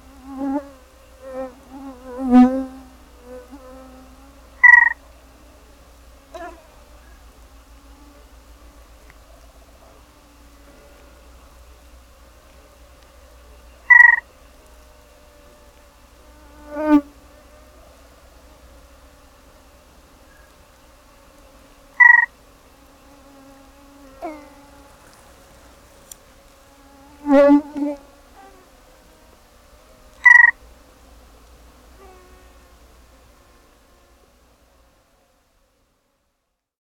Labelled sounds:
Swinhoe's Rail (Coturnicops exquisitus)
- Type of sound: song